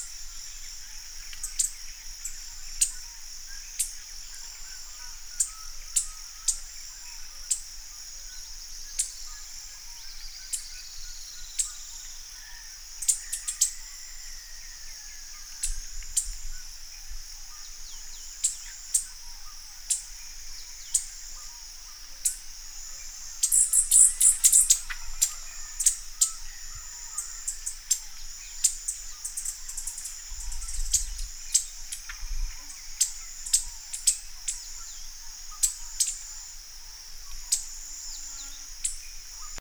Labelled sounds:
Hooded Tanager (Nemosia pileata)
- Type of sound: canto